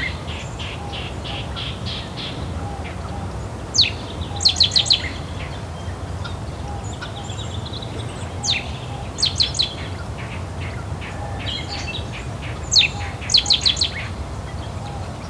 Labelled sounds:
Rusty Sparrow (Aimophila rufescens)
- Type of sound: song